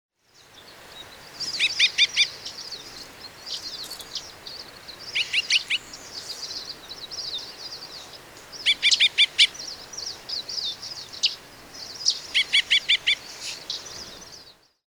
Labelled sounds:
Himalayan White-browed Rosefinch (Carpodacus thura)
- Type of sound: call
- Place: Lokat Bangus (Little Bangus Valley), Jammu and Kashmir, India
- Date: 2019-06-28 5:58